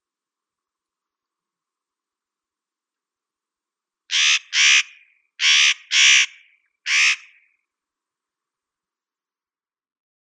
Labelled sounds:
Spotted Nutcracker (Nucifraga caryocatactes)
- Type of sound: alarm call